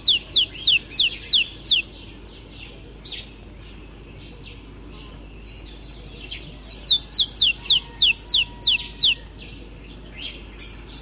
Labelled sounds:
Splendid Sunbird (Cinnyris coccinigastrus)
- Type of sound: song